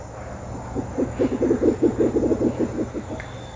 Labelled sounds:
Spectacled Owl (Pulsatrix perspicillata)
- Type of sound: duet, song
- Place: Goiânia, Goiânia, Goiás, Brazil
- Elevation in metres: 750
- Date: 2022-04-21 06:30